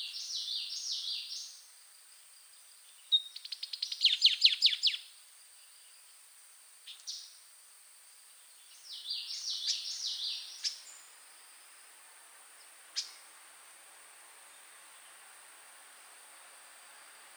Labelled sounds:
Abert's Towhee (Melozone aberti)
- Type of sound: song
- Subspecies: aberti
- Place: Las Cienegas National Conservation Area (Empire Gulch), Pima County, Arizona, United States
- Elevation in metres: 1400
- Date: 2011-08-19 10:07
- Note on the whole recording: this song type is novel for me (but I don't live with this species); Individual No 2, 4th; interesting brief song switch at 0:40, with some slower songs; as with other cuts, songs are started with a call note as a song phrase; [previously used subspecies 'vorhiesi' used by Phillips et al. not used by IOC now]